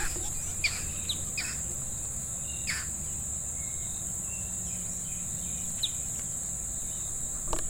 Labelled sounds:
Striated Heron (Butorides striata)
- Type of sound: song
- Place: Guaduas, Cundinamarca, Colombia
- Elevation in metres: 950
- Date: 2017-02-10 08:00
- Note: One individual was recorded near a small lake. Recording distance was 10 meters